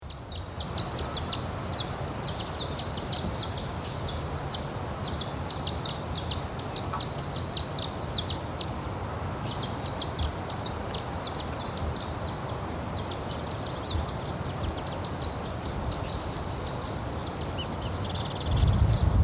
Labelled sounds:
Violet-green Swallow (Tachycineta thalassina)
- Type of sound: song
- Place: Wildcat Canyon Rd. Tilden Regional Park, Contra Costa County, California, United States
- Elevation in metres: 320
- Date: 2015-05-16 5:16
- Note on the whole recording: Recorded along Wildcat Canyon Road directed to the east. Did not see bird due to predawn low-lighting and high foggy conditions. Windy. Change in amplitude seemed to indicate the bird was flying at some point. This recording was edited in Audacity by removing recorder movement noises only at the beginning and ending